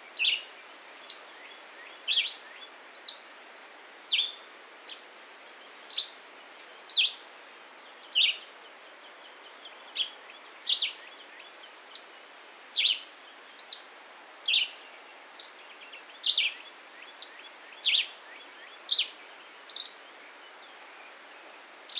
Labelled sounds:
Yellow-green Vireo (Vireo flavoviridis)
- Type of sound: song